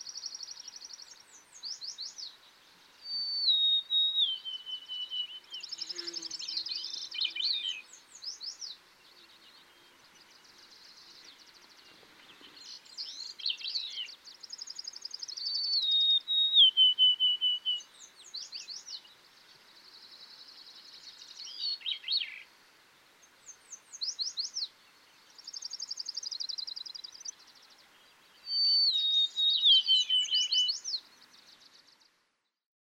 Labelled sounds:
Golden-crowned Sparrow (Zonotrichia atricapilla)
- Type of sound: song